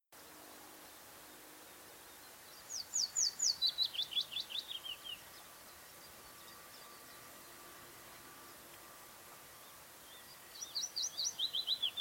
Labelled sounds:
Willow Warbler (Phylloscopus trochilus)
- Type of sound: song
- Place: Amsterdam, Amsterdam, Noord-Holland, Netherlands
- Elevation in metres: 0
- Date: 2012-04-06 17:22